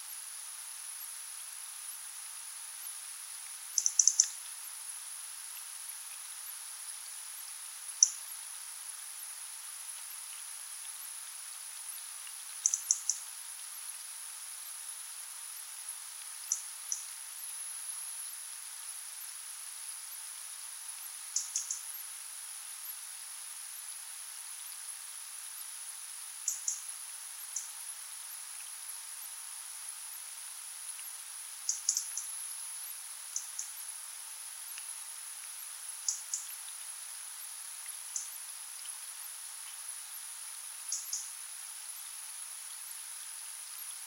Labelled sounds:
European Robin (Erithacus rubecula)